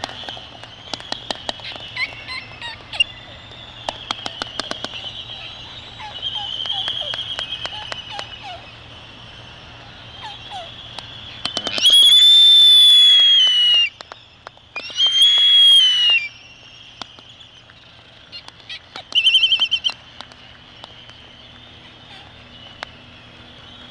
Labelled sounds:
Laysan Albatross (Phoebastria immutabilis)